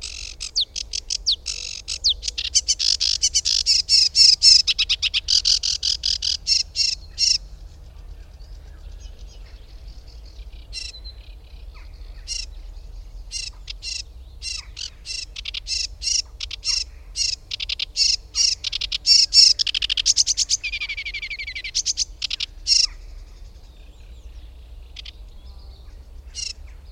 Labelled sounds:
Sedge Warbler (Acrocephalus schoenobaenus)
- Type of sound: song